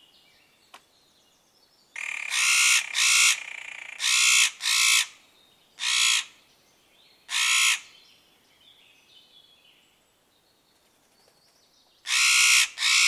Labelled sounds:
Spotted Nutcracker (Nucifraga caryocatactes)
- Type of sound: call